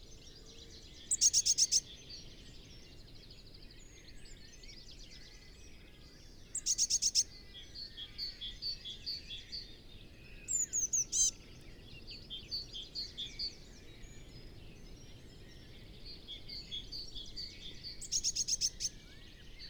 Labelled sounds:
Eurasian Blue Tit (Cyanistes caeruleus)
- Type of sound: song